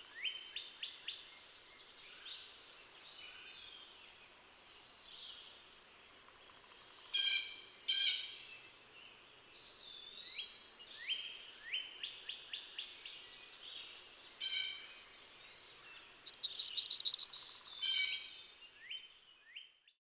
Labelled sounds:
Black-throated Blue Warbler (Setophaga caerulescens)
- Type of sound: song